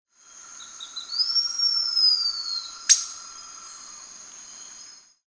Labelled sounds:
Red-capped Manakin (Ceratopipra mentalis)
- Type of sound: song
- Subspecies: minor
- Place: Playa de Oro, Esmeraldas Province, Ecuador
- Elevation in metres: 250
- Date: 2012-02-23 15:40